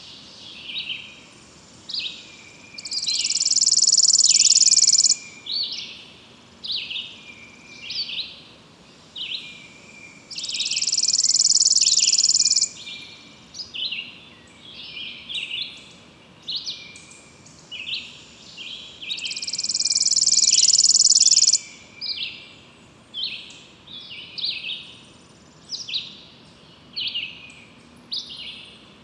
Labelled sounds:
Worm-eating Warbler (Helmitheros vermivorum)
- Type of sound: song